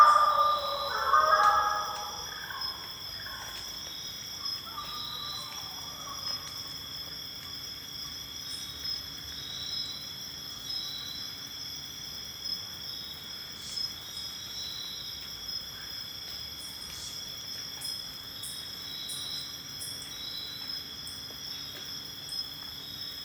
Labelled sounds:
Orange-footed Scrubfowl (Megapodius reinwardt)
- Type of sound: song